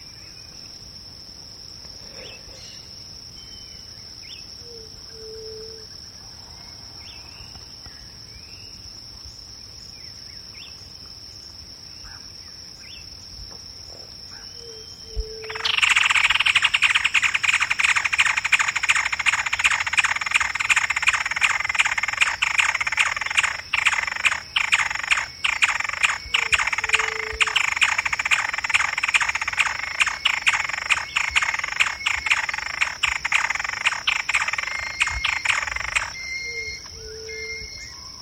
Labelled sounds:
Plain Softtail (Thripophaga fusciceps)